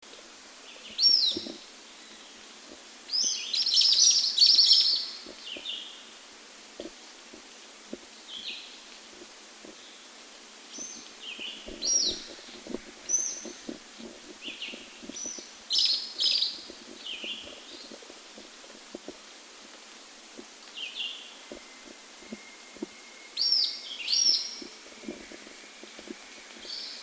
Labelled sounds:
Social Flycatcher (Myiozetetes similis)
- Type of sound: alarm call, call, song
- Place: Taquara - Belmonte, Bahia, Brazil
- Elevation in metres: 220
- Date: 2016-08-30 05:30